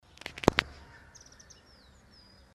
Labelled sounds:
White-crested Tyrannulet (Serpophaga subcristata)
- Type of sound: song
- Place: Piracicaba, Piracicaba, São Paulo, Brazil
- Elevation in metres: 550
- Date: 2014-09-27 08:00